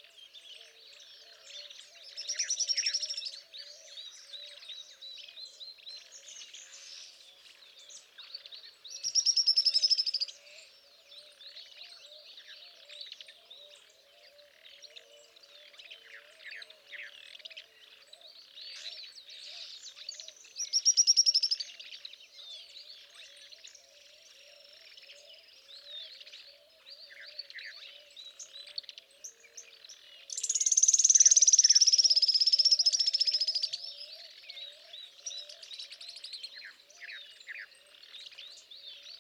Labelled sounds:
Stripe-crowned Spinetail (Cranioleuca pyrrhophia)
- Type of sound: song